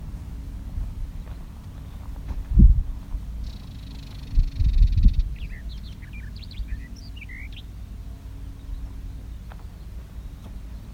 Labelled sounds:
Barred Warbler (Curruca nisoria)
- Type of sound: call, song
- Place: Möckelmossen, Öland, Sweden
- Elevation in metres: 20
- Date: 2021-05-02 15:00